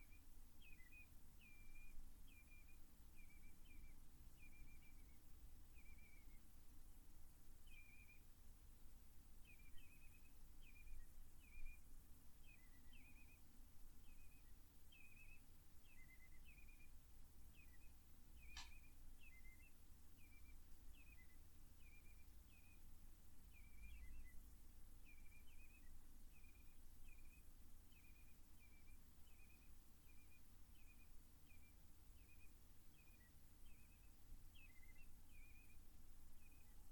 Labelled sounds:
Common Redshank (Tringa totanus)
- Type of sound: nocturnal flight call